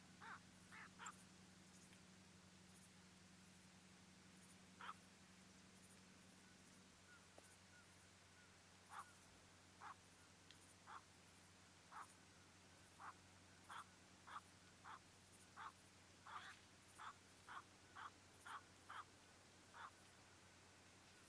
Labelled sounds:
Little Egret (Egretta garzetta)
- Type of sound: nocturnal flight call